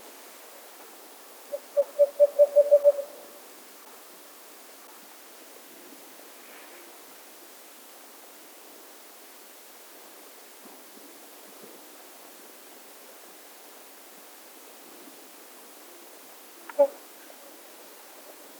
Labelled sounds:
Western Screech Owl (Megascops kennicottii)
- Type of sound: song
- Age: adult
- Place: Conners Lake, Okanogan County, Washington, United States
- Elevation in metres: 460
- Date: 2021-03-30 22:40
- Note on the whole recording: Bird unseen up on a hillside with low brush and Ponderosa Pine